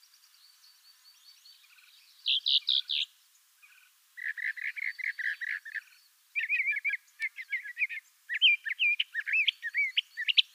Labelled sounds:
Northern Mockingbird (Mimus polyglottos)
- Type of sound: song